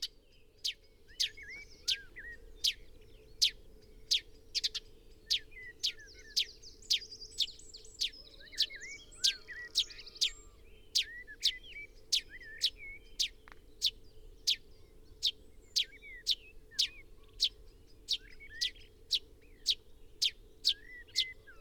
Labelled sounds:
Eurasian Tree Sparrow (Passer montanus)
- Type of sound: call
- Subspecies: montanus
- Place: Ryedale District, (near West Lutton), North Yorkshire, England, United Kingdom
- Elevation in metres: 100
- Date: 2019-04-13 06:57